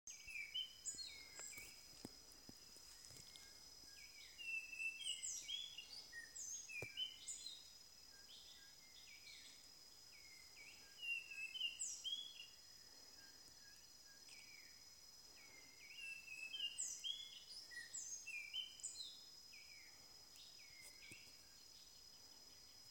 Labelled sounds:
Orange Ground Thrush (Geokichla gurneyi)
- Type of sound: call
- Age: adult
- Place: magoebaskloof Hotel, Tzaneen, Limpopo, South Africa
- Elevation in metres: 1400
- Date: 2021-12-02 08:00
- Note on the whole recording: Recorded with RecForce app